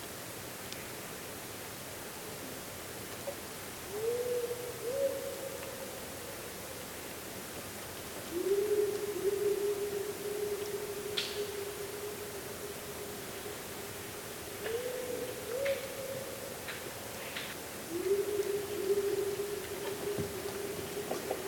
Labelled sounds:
Powerful Owl (Ninox strenua)
- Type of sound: song